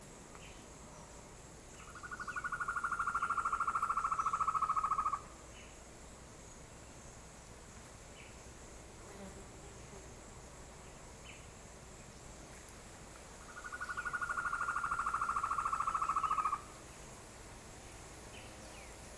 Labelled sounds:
Masked Antpitta (Hylopezus auricularis)
- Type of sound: song
- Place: Puerto Hamburgo, Riberalta, Beni, Bolivia
- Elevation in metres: 155
- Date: 2011-09-17 09:29
- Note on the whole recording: Individual #9. After playback. Distance to mic. 7m, seen singing 1.5m above ground